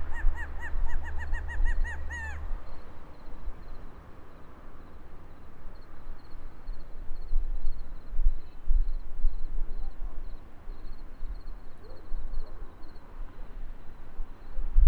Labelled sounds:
Koepcke's Screech Owl (Megascops koepckeae)
- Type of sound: song